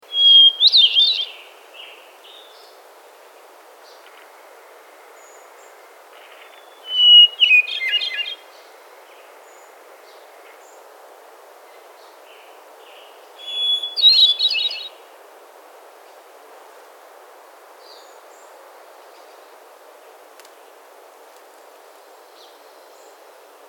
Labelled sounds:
Hermit Thrush (Catharus guttatus)
- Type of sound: song
- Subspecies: auduboni
- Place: Kebler Pass, Gunnison Co., Colorado, United States
- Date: 2007-07-05 11:20